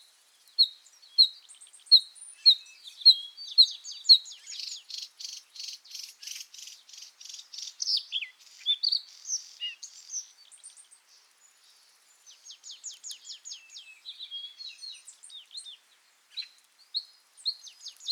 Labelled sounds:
Bluethroat (Luscinia svecica)
- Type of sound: song